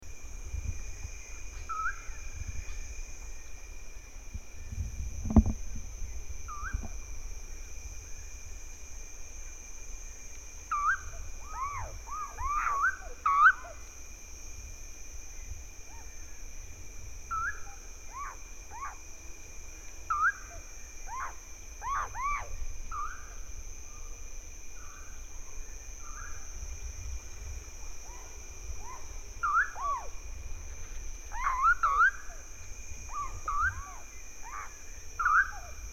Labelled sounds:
Short-tailed Nighthawk (Lurocalis semitorquatus)
- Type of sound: song
- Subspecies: nattererii
- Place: Forestal Belga (Cruce Caballero), San Pedro, Misiones, Argentina
- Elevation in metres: 420
- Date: 2019-10-13 10:00
- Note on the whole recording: BLL522-41 "AVES ARGENTINAS/AOP Inventario Fauna"